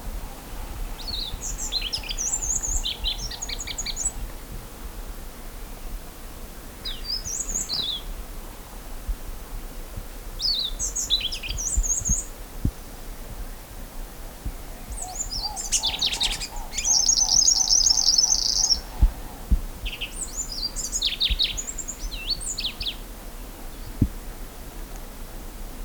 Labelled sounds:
Kipengere Seedeater (Crithagra melanochroa)
- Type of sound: song
- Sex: male
- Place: Ridge below Luala camp area, Tanzania
- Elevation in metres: 2100
- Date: 2021-08-21 11:30